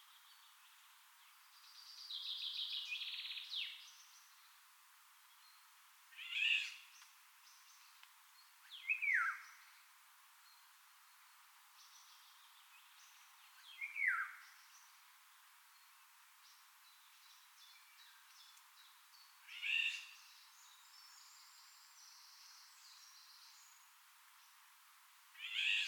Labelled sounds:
Eurasian Golden Oriole (Oriolus oriolus)